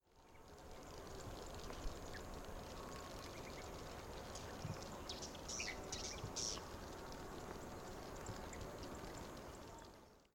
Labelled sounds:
Germain's Swiftlet (Aerodramus germani)
- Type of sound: flight call
- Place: Kratie Marsh, Cambodia
- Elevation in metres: 20
- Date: 2019-12-20 17:00